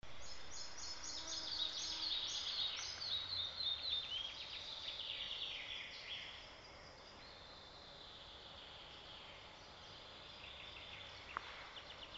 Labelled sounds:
Red-breasted Flycatcher (Ficedula parva)
- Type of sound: song
- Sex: male
- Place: Urzhumka, Zvenigovsky District, Mari El Republic, Russian Federation
- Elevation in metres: 60
- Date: 2013-06-01 07:00